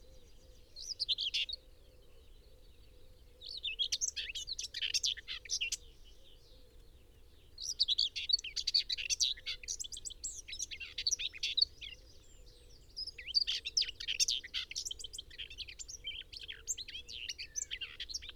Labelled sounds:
Common Whitethroat (Curruca communis)